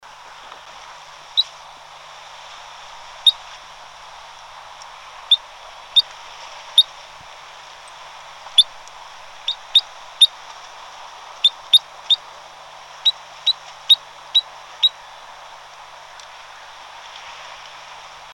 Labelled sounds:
Double-banded Plover (Charadrius bicinctus)
- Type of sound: call
- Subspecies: exilis
- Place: Enderby Island, New Zealand
- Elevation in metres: 25
- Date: 2000-11-26